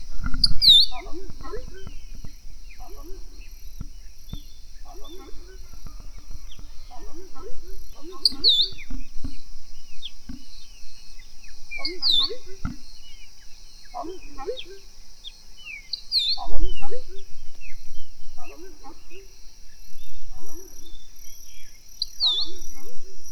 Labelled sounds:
Spot-tailed Nightjar (Hydropsalis maculicaudus)
- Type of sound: song
- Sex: male
- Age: adult
- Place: Campestre de Goiás, Campestre de Goiás, Goiás, Brazil
- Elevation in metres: 650
- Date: 2021-10-18 5:25